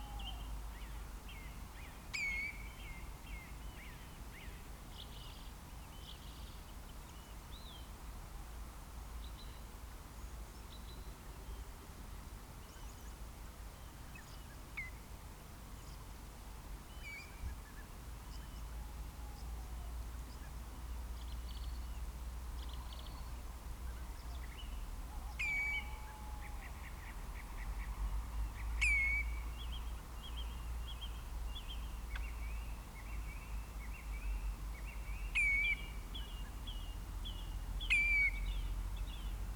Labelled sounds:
Common Redshank (Tringa totanus)